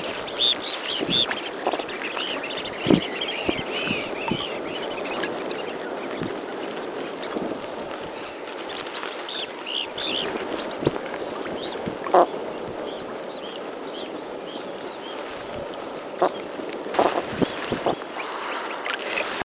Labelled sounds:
Spectacled Eider (Somateria fischeri)
- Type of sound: call